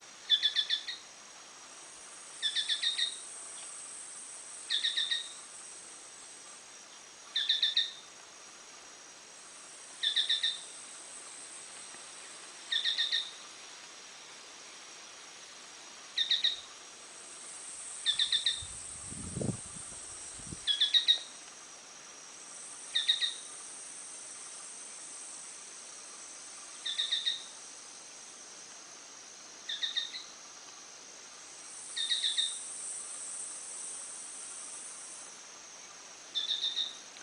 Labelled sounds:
Mouse-colored Tapaculo (Scytalopus speluncae)
- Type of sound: call
- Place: Parque Nacional da Serra do Itajaí, Botuverá, Santa Catarina, Brazil
- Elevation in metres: 340
- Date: 2013-01-17 18:29